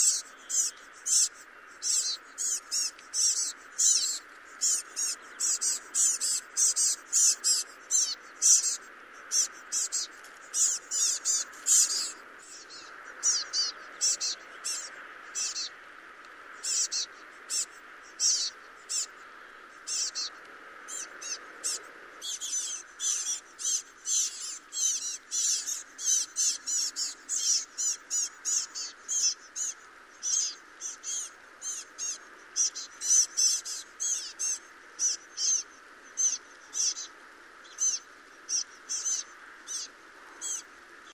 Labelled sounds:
Grey-headed Chickadee (Poecile cinctus)
- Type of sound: call